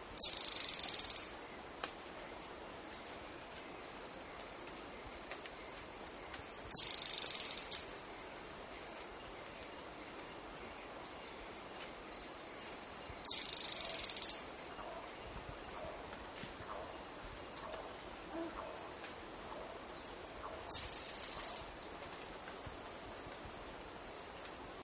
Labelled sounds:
Cinnamon Flycatcher (Pyrrhomyias cinnamomeus)
- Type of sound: trill